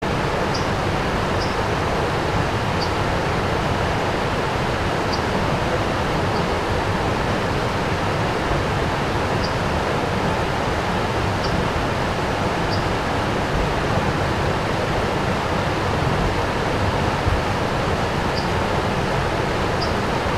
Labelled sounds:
White-throated Dipper (Cinclus cinclus)
- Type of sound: call
- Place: río borosa, sierra de segura, jaén, andalucía, Spain
- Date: 2017-06-13